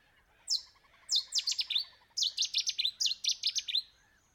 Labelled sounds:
Cetti's Warbler (Cettia cetti)
- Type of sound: song
- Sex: male
- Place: Bernissart, Hainaut, Région wallonne, Belgium
- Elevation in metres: 20
- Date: 2020-04-08 18:30
- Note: Unedited recording.EM 184 + H5N